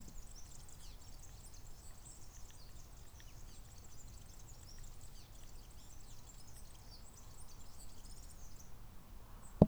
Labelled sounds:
European Serin (Serinus serinus)
- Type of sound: song
- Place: Cabranosa, Sagres, Vila do Bispo, Faro, Portugal
- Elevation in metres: 60
- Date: 2022-11-25 14:28